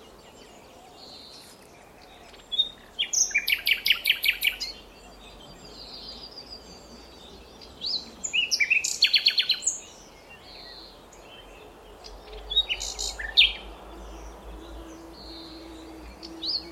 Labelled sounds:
Common Nightingale (Luscinia megarhynchos)
- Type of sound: song